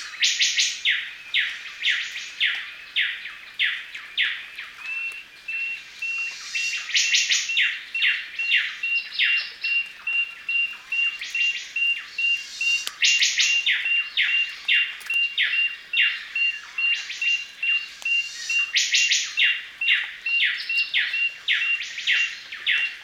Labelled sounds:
Regent Whistler (Pachycephala schlegelii)
- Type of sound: song